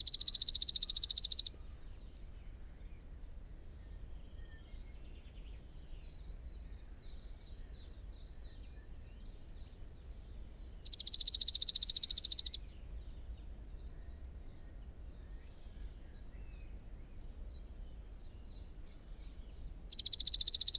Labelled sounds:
Cirl Bunting (Emberiza cirlus)
- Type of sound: song